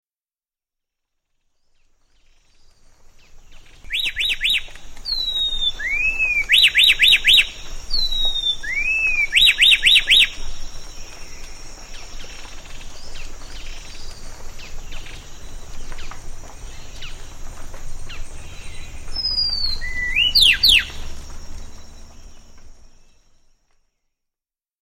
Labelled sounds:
Coraya Wren (Pheugopedius coraya)
- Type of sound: call & song 1
- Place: Presidente Figueiredo, Amazonas, Brazil
- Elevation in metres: 50
- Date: 2010-07-22 06:30
- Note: 1min. pós playback